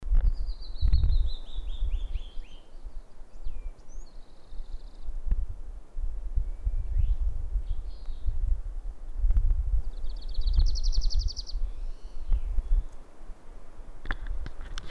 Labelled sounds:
Canyon Wren (Catherpes mexicanus)
- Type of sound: song
- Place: Patagonia, Santa Cruz County, Arizona, United States
- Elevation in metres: 1700
- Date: 2016-05-01 11:30